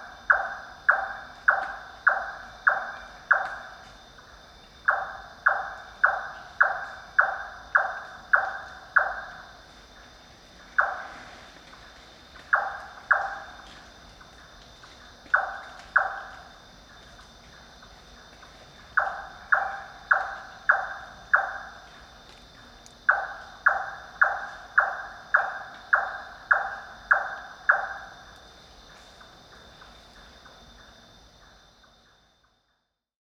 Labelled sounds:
Large-tailed Nightjar (Caprimulgus macrurus)
- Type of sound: song